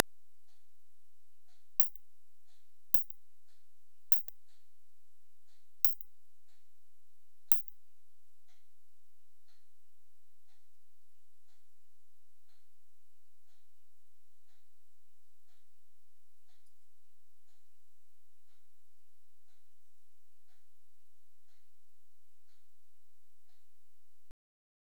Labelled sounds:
Limnos Bush-cricket (Isophya lemnotica)
- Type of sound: ? calling song
- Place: Aegaean Islands: Limnos, Island of Lemnos, 15-25 v 2015, coll. Luc Willemse, location:, Greece
- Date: 2015-05-26 00:46